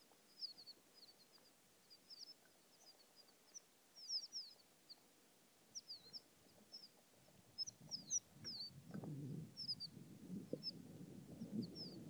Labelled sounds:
Horned Lark (Eremophila alpestris)
- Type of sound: call
- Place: Mankhan, Khovd, Mongolia
- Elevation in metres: 1300
- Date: 2018-09-23 07:00